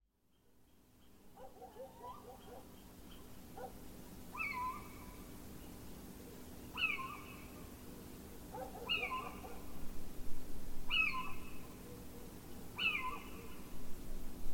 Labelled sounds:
Little Owl (Athene noctua)
- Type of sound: call
- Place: Villa Mattoni, TE, Italy
- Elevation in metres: 260
- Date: 2022-04-06 03:00
- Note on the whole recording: Night session with recorder on tripod